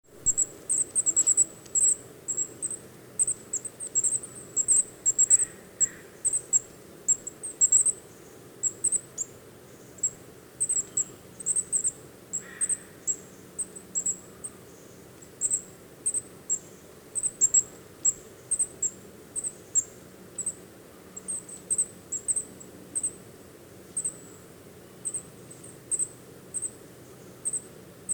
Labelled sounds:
Golden-crowned Kinglet (Regulus satrapa)
- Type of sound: song
- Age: adult
- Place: North Thormamby Island, British Columbia, Canada
- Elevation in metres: 60
- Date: 1989-07-26 08:00
- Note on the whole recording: Mono Sennheiser mic in parabola. Analog cassette tape